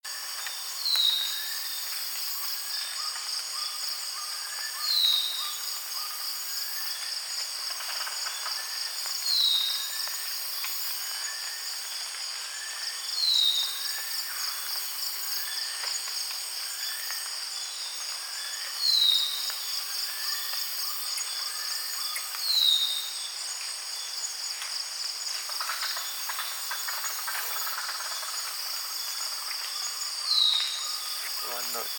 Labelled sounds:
Malayan Black-capped Babbler (Pellorneum nigrocapitatum)
- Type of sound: song
- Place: Johor (near Mersing), Johor, Malaysia
- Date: 2019-09-22 07:13